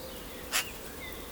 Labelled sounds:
Eurasian Magpie (Pica pica)
- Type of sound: call, nocturnal flight call
- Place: Gif-sur-Yvette, Essonne, Île-de-France, France
- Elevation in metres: 70
- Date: 2020-05-27 21:30